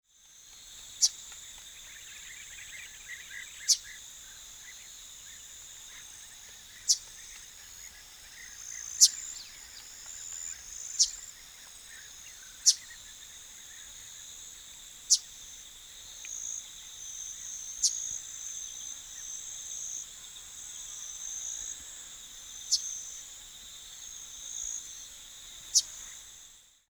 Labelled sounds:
Yellow-mantled Widowbird (Euplectes macroura)
- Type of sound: call
- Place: Kasanka National Park, Zambia
- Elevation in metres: 1200
- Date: 2020-04-02
- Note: male and female chasing each other, sex of caller unknown